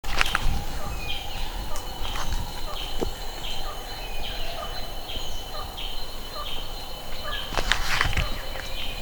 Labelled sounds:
Cryptic Forest Falcon (Micrastur mintoni)
- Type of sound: song
- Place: Tucurui dam, left bank of the lake, Brazil
- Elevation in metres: 80
- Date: 2007-07-16 07:30
- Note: terra firme forest fragment